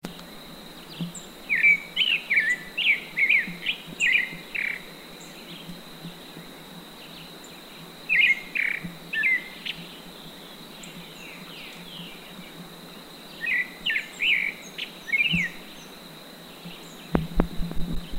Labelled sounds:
Pale-breasted Thrush (Turdus leucomelas)
- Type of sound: song
- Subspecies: leucomelas
- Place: Água Clara, Mato Grosso do Sul, Brazil
- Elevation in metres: 320
- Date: 2011-11-18 06:30
- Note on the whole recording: FNJV 29897 - Casa da Floresta